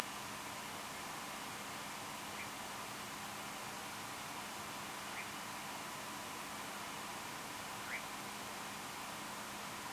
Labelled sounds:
European Nightjar (Caprimulgus europaeus)
- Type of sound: nocturnal flight call
- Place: Skanörs södra stadspark, Vellinge Municipality, Skåne län, Sweden
- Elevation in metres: 0
- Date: 2021-05-15 23:58